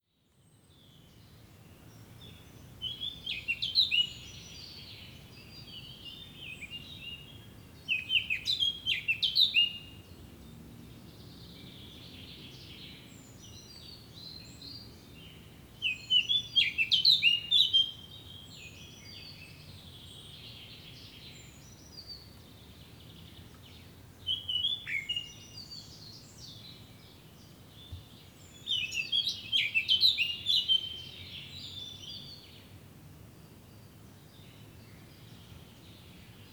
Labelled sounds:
Eurasian Blackcap (Sylvia atricapilla)
- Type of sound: song
- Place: Naturpark Stromberg-Heuchelberg, Baden-Württemberg, Germany
- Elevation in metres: 400
- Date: 2020-05-03 14:41
- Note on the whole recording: Unattended recording from frequently used forest track in mixed forest. Maybe same individual as in XC629495. Equipment: Sony PCM-D100. Extract of XC628136 . Not exact location